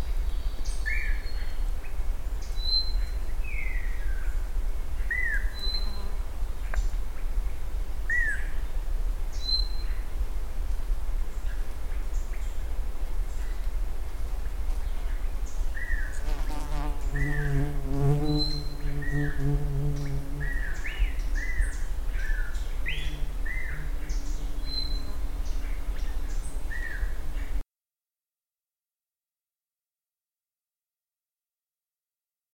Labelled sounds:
Long-tailed Manakin (Chiroxiphia linearis)
- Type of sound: call